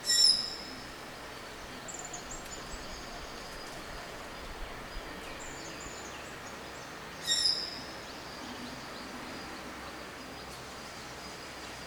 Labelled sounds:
Southern Hill Myna (Gracula indica)
- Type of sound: call